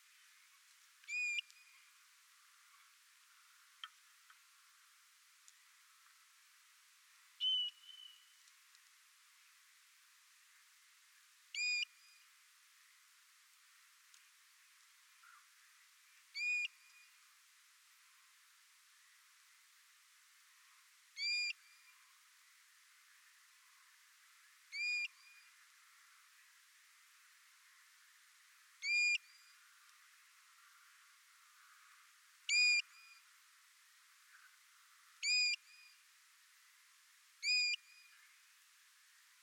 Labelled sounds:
European Golden Plover (Pluvialis apricaria)
- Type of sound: call